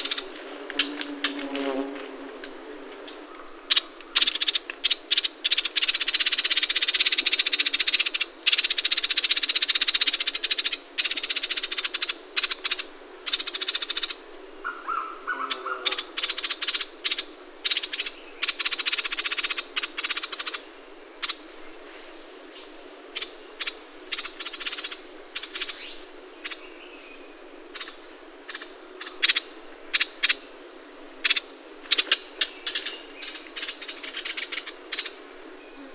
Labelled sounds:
Dark-fronted Babbler (Dumetia atriceps)
- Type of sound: call